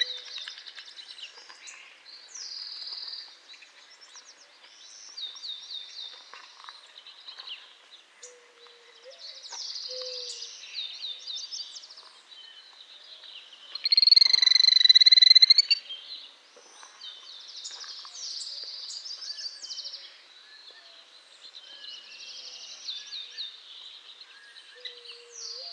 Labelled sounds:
Killdeer (Charadrius vociferus)
- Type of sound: flight call